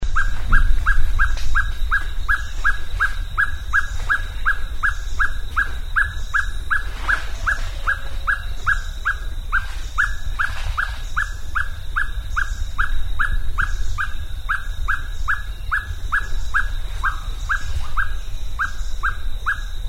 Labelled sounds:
Blackish Tapaculo (Scytalopus latrans)
- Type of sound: song
- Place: San Bernardo (Cundinamarca), Colombia
- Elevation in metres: 2500
- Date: 2008-08-03 06:00